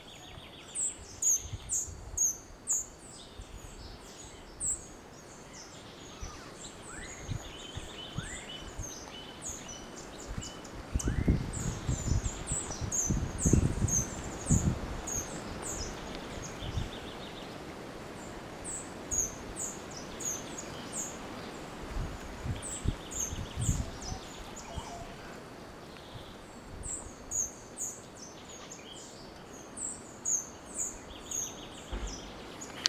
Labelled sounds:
Rufous-tailed Hummingbird (Amazilia tzacatl)
- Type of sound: song
- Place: Departamento de Jinotega, Nicaragua
- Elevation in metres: 1300
- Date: 2017-03-08 07:00